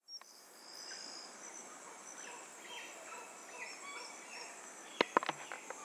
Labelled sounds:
Torotoroka Scops Owl (Otus madagascariensis)
- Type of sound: call
- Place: Mahajanga Province; Ankarafantsika National Park, Madagascar
- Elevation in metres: 180
- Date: 2012-12-31 21:30